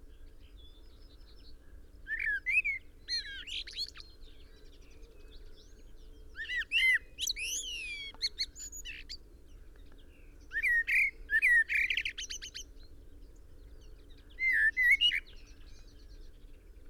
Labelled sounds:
Common Blackbird (Turdus merula)
- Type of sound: song